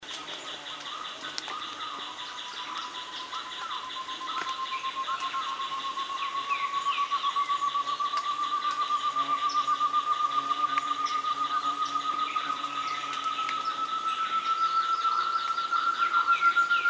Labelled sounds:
Cryptic Antthrush (Chamaeza meruloides)
- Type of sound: song
- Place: Serra do Mar State Park. Santa Virgínia, Brazil
- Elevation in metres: 900
- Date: 2001-08-28 07:48